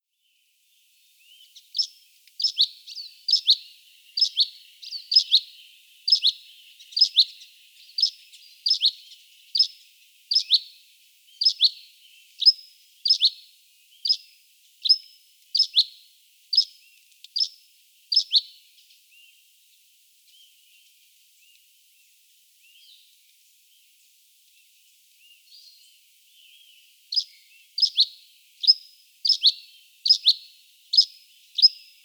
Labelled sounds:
Grey-hooded Sierra Finch (Phrygilus gayi)
- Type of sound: song
- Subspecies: gayi
- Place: Cementerio Aculeo, Maipo, Región Metropolitana, Chile
- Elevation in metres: 380
- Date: 2016-12-16 13:30